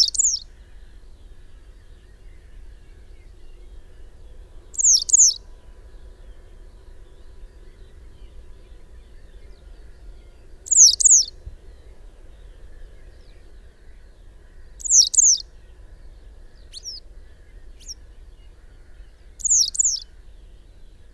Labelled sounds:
Western Yellow Wagtail (Motacilla flava)